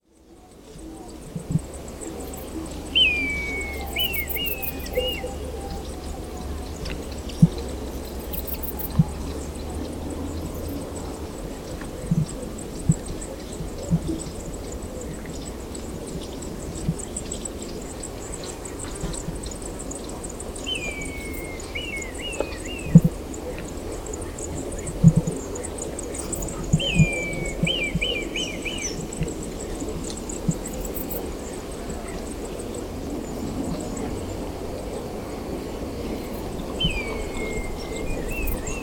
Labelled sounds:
Red Kite (Milvus milvus)
- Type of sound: call
- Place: Civita, Provincia di Cosenza, Calabria, Italy
- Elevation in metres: 800
- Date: 2019-08-03 17:16